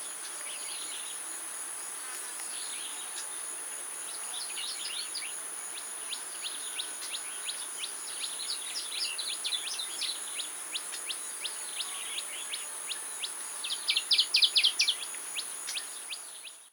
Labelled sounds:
Dusky Warbler (Phylloscopus fuscatus)